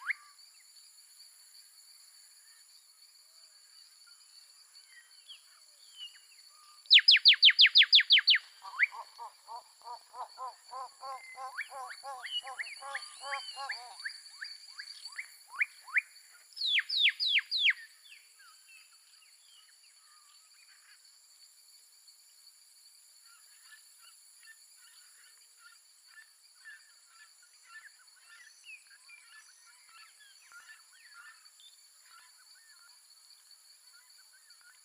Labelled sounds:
Black-capped Donacobius (Donacobius atricapilla)